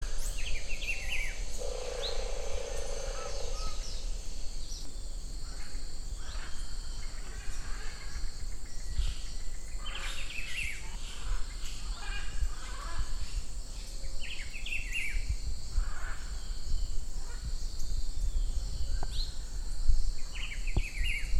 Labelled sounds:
Rufous-browed Peppershrike (Cyclarhis gujanensis)
- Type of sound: song
- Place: Lago Sandoval, Madre de Dios, Peru
- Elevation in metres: 200
- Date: 2012-12-03 11:00
- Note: Out-of-range bird